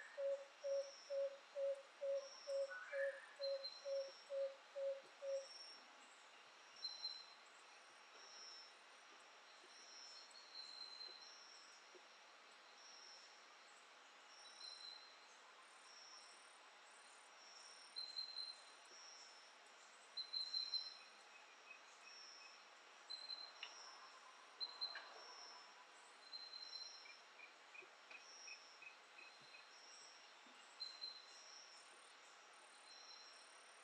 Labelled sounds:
Tawny-bellied Screech Owl (Megascops watsonii)
- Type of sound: song